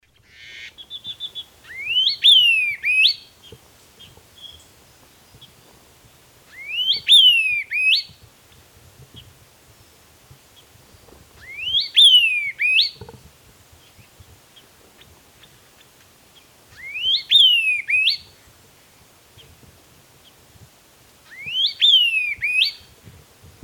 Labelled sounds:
Vietnamese Cutia (Cutia legalleni)
- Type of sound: song
- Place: Mount Lang Bian, Vietnam
- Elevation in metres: 1800
- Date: 2013-02-14 00:00